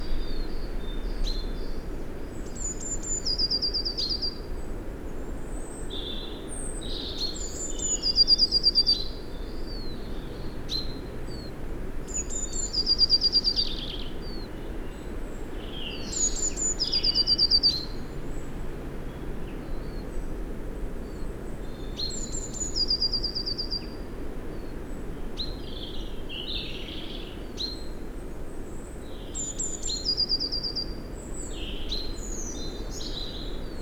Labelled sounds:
Great Tit (Parus major)
- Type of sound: song
- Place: Dervaig, Argyll and Bute, Scotland, United Kingdom
- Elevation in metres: 0
- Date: 2013-04-18 15:39
- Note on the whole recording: Great tit song ... not filtered ... parabolic ... v.windy